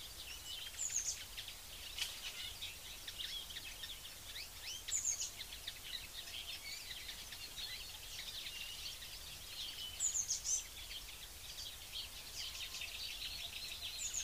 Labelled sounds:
Common Linnet (Linaria cannabina)